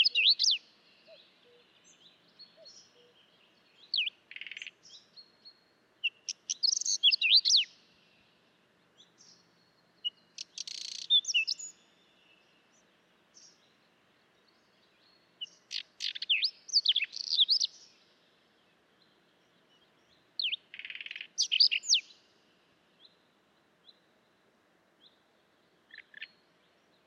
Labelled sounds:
Whinchat (Saxicola rubetra)
- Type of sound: song